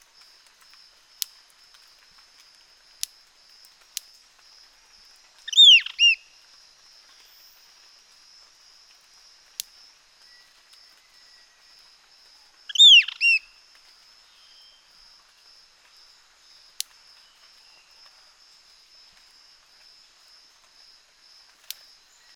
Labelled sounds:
Ringed Antpipit (Corythopis torquatus)